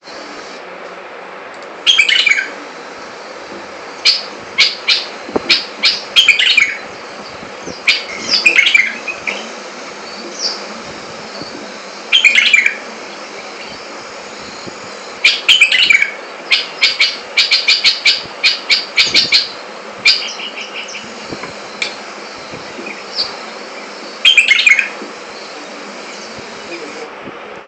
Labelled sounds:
White-eared Bulbul (Pycnonotus leucotis)
- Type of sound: call, song
- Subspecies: leucotis
- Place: Navi Mumbai, Raigad, Maharashtra, India
- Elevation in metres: 0
- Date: 2016-04-02 15:00
- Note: Contact calls/song